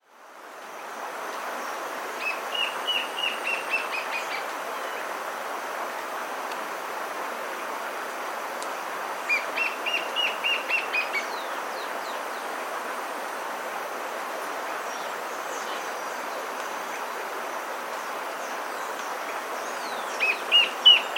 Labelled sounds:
Parker's Antbird (Cercomacroides parkeri)
- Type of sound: song
- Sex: male
- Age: adult
- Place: Memorias del Bosque, Alejandría, Antioquia, Colombia
- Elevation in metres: 1700
- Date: 2020-03-29 08:10